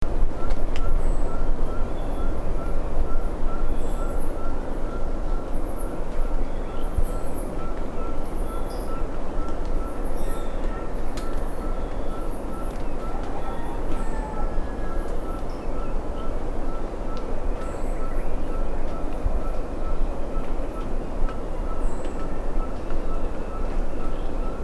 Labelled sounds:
Cloud-forest Pygmy Owl (Glaucidium nubicola)
- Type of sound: song
- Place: Distrito Metropolitano de Quito, Pichincha, Parroquia Nanegalito, Nueva Granada, Hacienda Los Yumbos, Ecuador
- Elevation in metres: 1600
- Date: 2020-08-16 05:57